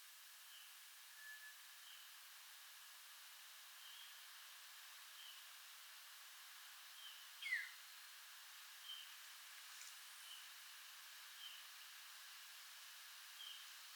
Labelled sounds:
Buff-throated Woodcreeper (Xiphorhynchus guttatus)